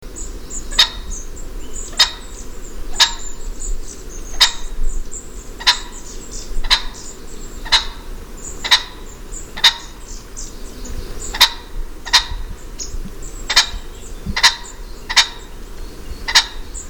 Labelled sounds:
Common Pheasant (Phasianus colchicus)
- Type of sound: alarm calls?
- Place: Xialongmen National Forest Reserve, Beijing, China